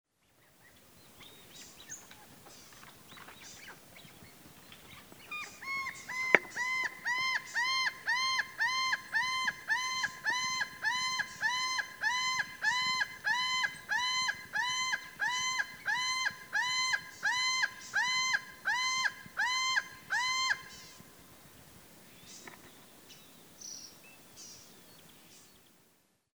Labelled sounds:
Laughing Falcon (Herpetotheres cachinnans)
- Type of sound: call
- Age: adult
- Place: Reserva Natural La Ceiba (Zapotillo - Loja) Balsa Real, Ecuador
- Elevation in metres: 460
- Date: 2019-03-15 10:30